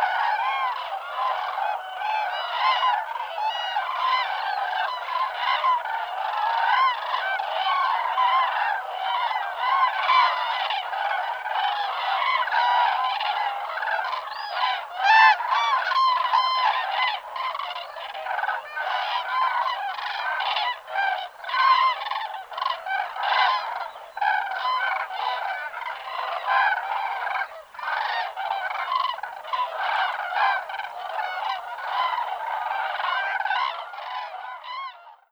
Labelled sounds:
Common Crane (Grus grus)
- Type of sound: call